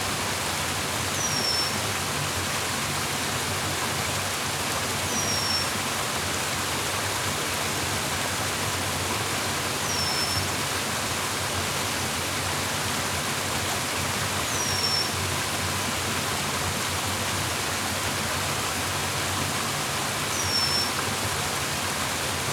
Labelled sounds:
Spotted Forktail (Enicurus maculatus)
- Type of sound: call
- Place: Qingcheng Houshan, Chengdu, Sichuan, China
- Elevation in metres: 1000
- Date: 2022-07-09 15:52